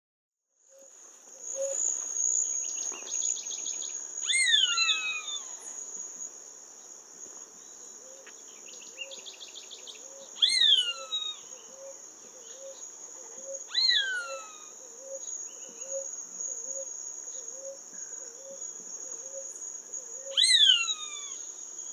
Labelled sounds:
Roadside Hawk (Rupornis magnirostris)
- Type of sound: call, song
- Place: Reserva Natural la Lucia, Vereda la Montaña, el Totumo, Ibagué, Tolima, Colombia
- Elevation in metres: 1300
- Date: 2017-07-13 07:50